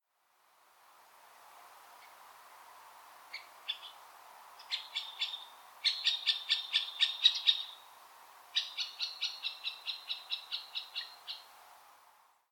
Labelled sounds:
Middle Spotted Woodpecker (Dendrocoptes medius)
- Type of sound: call, autumn call
- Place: Tartu, Tartu City, Tartu maakond, Estonia
- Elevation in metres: 70
- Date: 2019-08-03 06:30